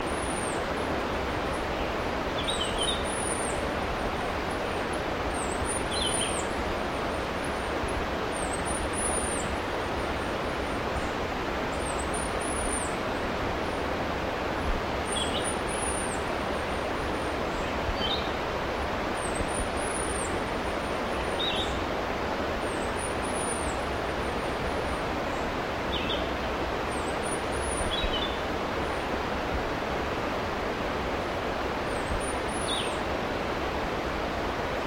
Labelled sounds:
Black-headed Brushfinch (Arremon atricapillus)
- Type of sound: song
- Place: Garagoa, RP El Secreto, Boyaca, Colombia
- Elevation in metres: 2000
- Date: 2003-04-17 6:10